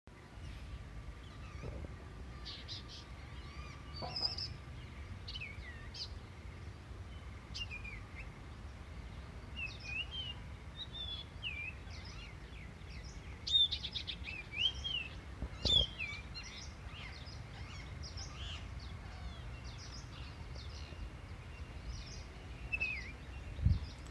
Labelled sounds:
Common Iora (Aegithina tiphia)
- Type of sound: call
- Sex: female, uncertain
- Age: adult
- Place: GMERS Medical College, Patan, Gujarat, India
- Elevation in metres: 90
- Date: 2019-12-20 09:00
- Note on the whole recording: Female Common Iora calling while foraging into the trees